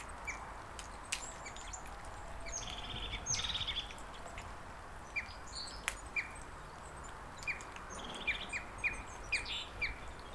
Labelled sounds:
Red Crossbill (Loxia curvirostra)